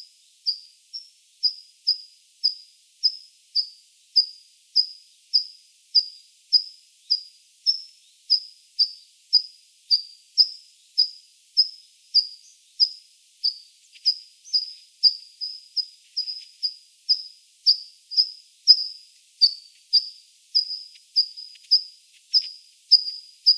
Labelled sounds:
Tree Pipit (Anthus trivialis)
- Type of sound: alarm call